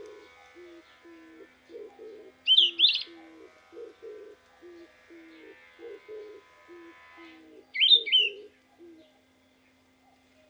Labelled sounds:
Yellow-rumped Flycatcher (Ficedula zanthopygia)
- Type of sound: song